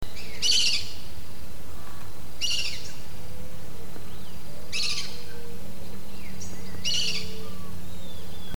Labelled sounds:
Maroon-bellied Parakeet (Pyrrhura frontalis)
- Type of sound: call
- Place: Parque Estadual Mata dos Godoy, Londrina, Parana, Brazil
- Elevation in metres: 600
- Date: 2010-08-19 8:49
- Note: Single bird perched